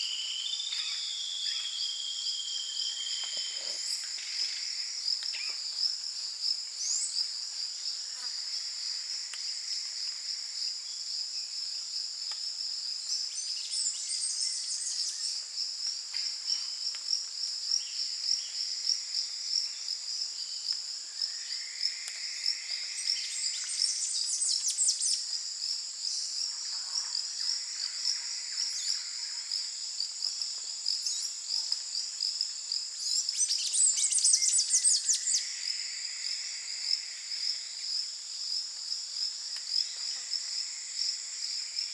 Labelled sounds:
Palm Tanager (Thraupis palmarum)